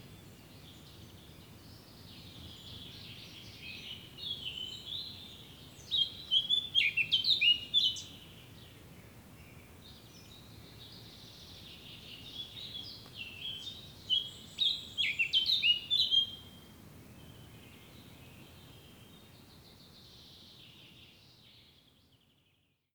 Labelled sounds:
Eurasian Blackcap (Sylvia atricapilla)
- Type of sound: song